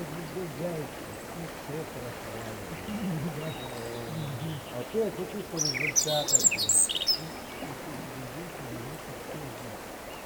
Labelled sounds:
Meadow Bunting (Emberiza cioides)
- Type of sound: song